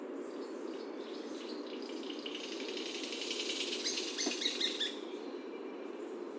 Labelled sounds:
King of Saxony Bird-of-paradise (Pteridophora alberti)
- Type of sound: song
- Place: Near Yabogema, Ibele trail, Papua, Indonesia
- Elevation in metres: 2700
- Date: 2017-10-03 07:30